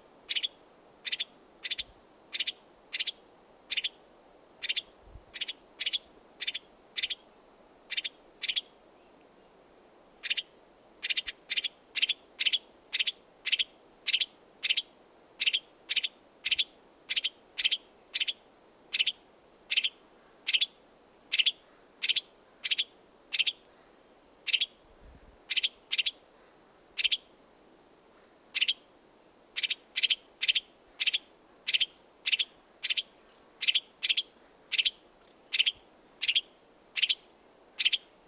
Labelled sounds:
Western Tanager (Piranga ludoviciana)
- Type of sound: call